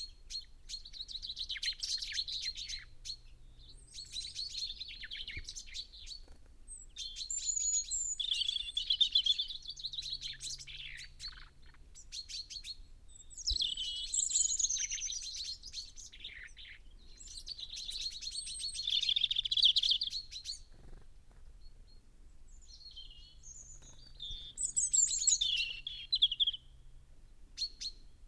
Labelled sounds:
European Robin (Erithacus rubecula)
- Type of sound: song